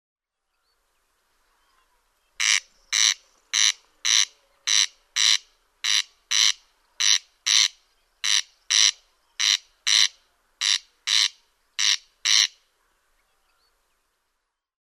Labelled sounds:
Corn Crake (Crex crex)
- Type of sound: song
- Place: Issyk Kul, Kyrgyzstan
- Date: 2023-05-20 12:00